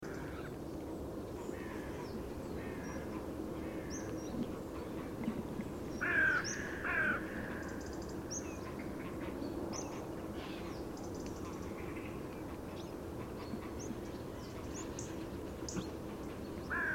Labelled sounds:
Carrion Crow (Corvus corone)
- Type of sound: flight call
- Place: Le Montellier, Ain, Auvergne-Rhône-Alpes, France
- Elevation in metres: 280
- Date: 2019-11-09 08:30